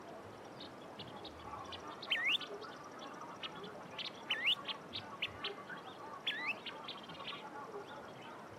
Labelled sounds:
Kittlitz's Plover (Charadrius pecuarius)
- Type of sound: song
- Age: adult
- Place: Emthanjeni Local Municipality, Bo-Karoo, Northern Cape, South Africa
- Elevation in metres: 1300
- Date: 2020-10-16 07:00
- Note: Bird seen calling briefly from a little rocky island in a large dam